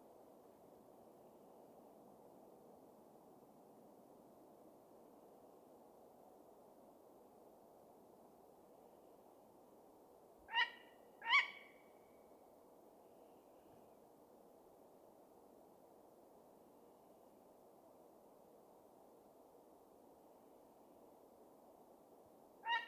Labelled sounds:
Tawny Owl (Strix aluco)
- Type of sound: call